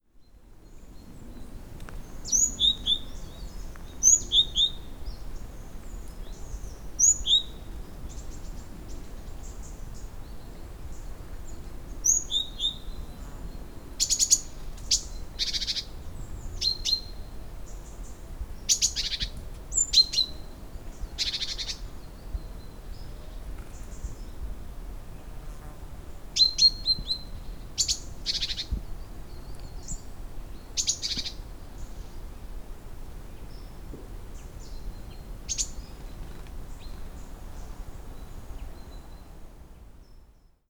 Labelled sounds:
Great Tit (Parus major)
- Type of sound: call
- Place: Naturpark Stromberg-Heuchelberg, Baden-Württemberg, Germany
- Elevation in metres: 340
- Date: 2016-09-20 15:20